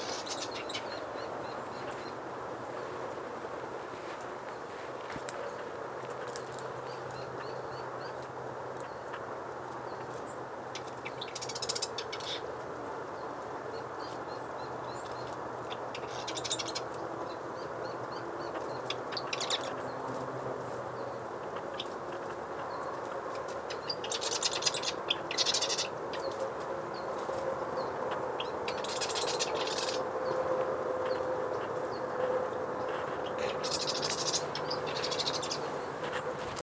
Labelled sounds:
Marsh Wren (Cistothorus palustris)